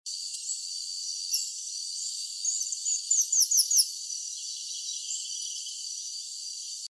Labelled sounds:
Variegated Flycatcher (Empidonomus varius)
- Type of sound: call
- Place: Finca San Jorge, Morelia/Caquetá, Colombia
- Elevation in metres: 240
- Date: 2020-10-04 08:30